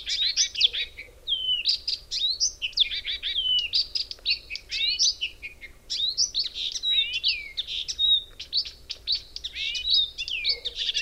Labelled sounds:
Blyth's Reed Warbler (Acrocephalus dumetorum)